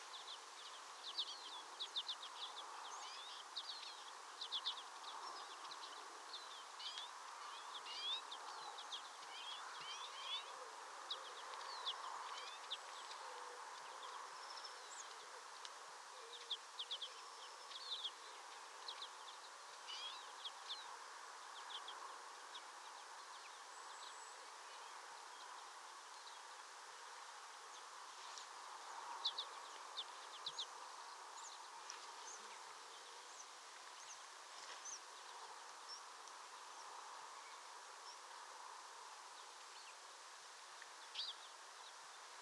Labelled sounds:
Lesser Redpoll (Acanthis cabaret)
- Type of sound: alarm call, call, flight call
- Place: Saint-Léger-en-Yvelines, Yvelines, Île-de-France, France
- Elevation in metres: 130
- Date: 2021-01-24 08:30